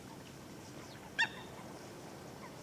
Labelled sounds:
Eurasian Coot (Fulica atra)
- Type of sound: call
- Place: Gmina Włoszakowice (near Dominice), Powiat leszczyński, Wielkopolskie, Poland
- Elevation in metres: 60
- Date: 2022-11-12 13:15
- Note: Large lake (ca. 320 ha). Large concentration of birds (more than 1000) sparsely distributed. Single bird calling from the edge of reed bed